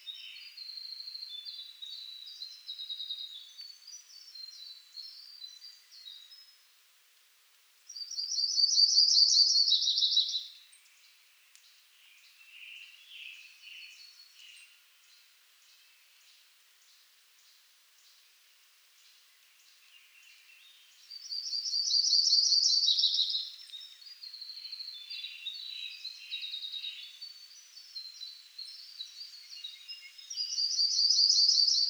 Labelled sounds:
Myrtle Warbler (Setophaga coronata)
- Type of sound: song